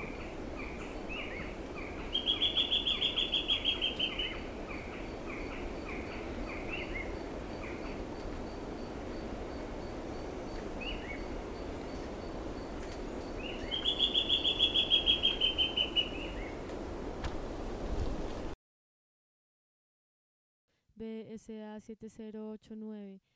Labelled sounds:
Western Fire-eye (Pyriglena maura)